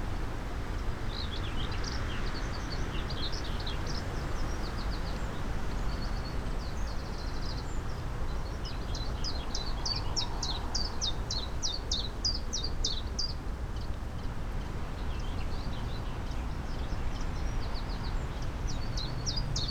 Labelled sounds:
Common Chiffchaff (Phylloscopus collybita)